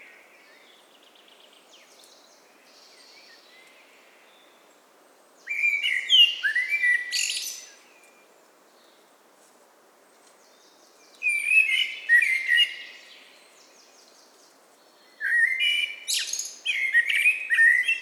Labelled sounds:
Common Blackbird (Turdus merula)
- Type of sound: song